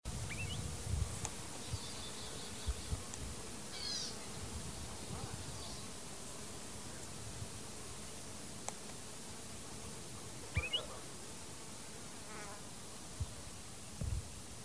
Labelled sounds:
Palila (Loxioides bailleui)
- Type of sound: call
- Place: Palila mangagement area, W slope Mauna Kea, Hawai'i (Big Island), Haw, United States
- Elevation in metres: 2100
- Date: 2007-03-26 11:00
- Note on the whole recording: Natural calls from male in open, semi-arid Mamane-Sandalwood woodland and scrub. Calling while preening; 3-6m up